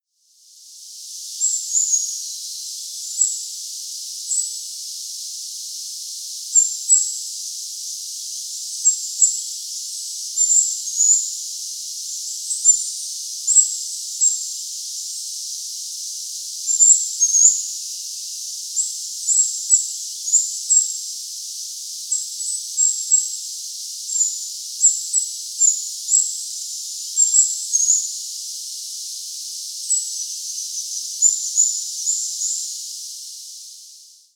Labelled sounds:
Guaiabero (Bolbopsittacus lunulatus)
- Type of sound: song
- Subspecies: lunulatus
- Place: Calanasan - Claveria Road, Claveria, Cagayan Valley, Philippines
- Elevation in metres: 500
- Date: 2024-03-25 08:28